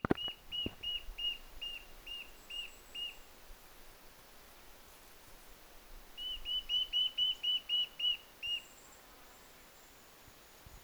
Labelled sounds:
White-browed Nuthatch (Sitta victoriae)
- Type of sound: call
- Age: adult
- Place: Mount Victoria, Chin State, Myanmar
- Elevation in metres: 3100
- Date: 2017-01-31 07:00